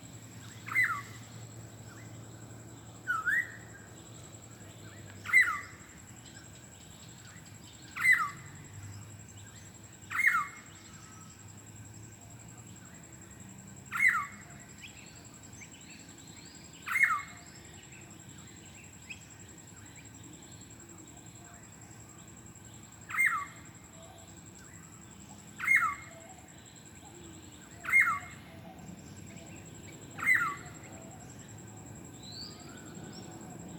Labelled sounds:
Little Friarbird (Philemon citreogularis)
- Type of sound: dawn song